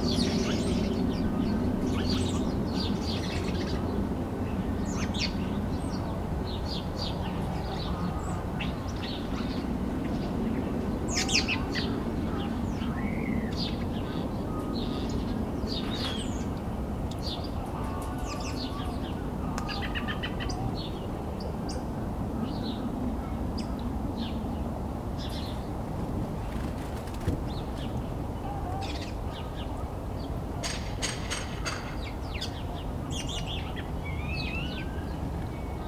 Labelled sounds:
American Robin (Turdus migratorius)
- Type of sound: call